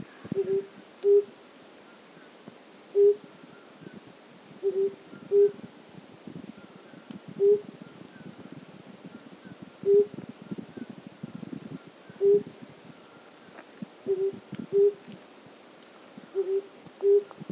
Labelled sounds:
Flammulated Owl (Psiloscops flammeolus)
- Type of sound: call
- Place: Angeles NF - Angeles Crest Hwy between Cloudburst Summit and Buckhorn, Los Angeles County, California, United States
- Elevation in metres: 2000
- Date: 2014-05-17 23:08
- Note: The bird was sitting high in a pine tree very close to the highway, calling consistently for the 20 minutes or so we observed it. Low wind noises filtered out